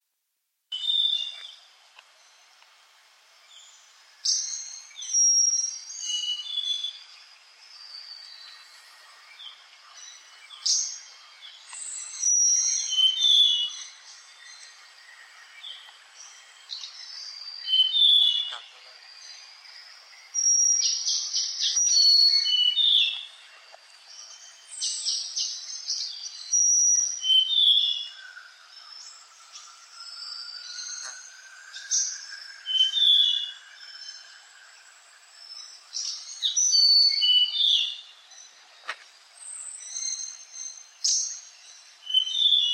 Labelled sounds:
Grey-chested Jungle Flycatcher (Cyornis umbratilis)
- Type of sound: song
- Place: Kalimantan; Barito Ulu, Indonesia
- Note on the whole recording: Previously published on AVoCet as AV4309. Certainty: not specifically indicated; recordist normally sees birds recorded and indicates if any question. GPS: IBA centroid. noise reduction